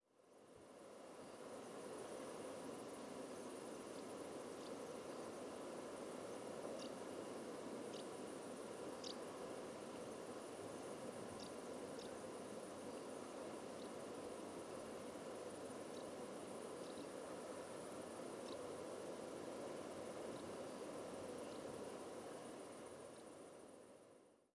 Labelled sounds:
Common House Martin (Delichon urbicum)
- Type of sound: nocturnal flight call
- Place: Landsort, Nynäshamn Municipality, Stockholms län, Sweden
- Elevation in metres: 10
- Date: 2023-07-23 22:00